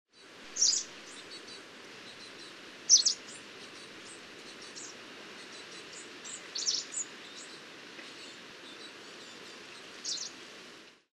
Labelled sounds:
Green Warbler (Phylloscopus nitidus)
- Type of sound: call
- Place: Horton Plains, Sri Lanka
- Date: 2016-03-24 9:30